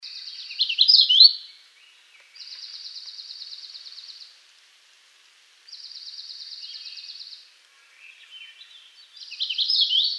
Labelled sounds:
Magnolia Warbler (Setophaga magnolia)
- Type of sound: song
- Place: Heather-Dina Provincial Park, near Mackenzie, British Columbia, Canada
- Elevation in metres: 700
- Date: 2014-06-20 21:49
- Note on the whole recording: 2nd recording of this individual singing near sunset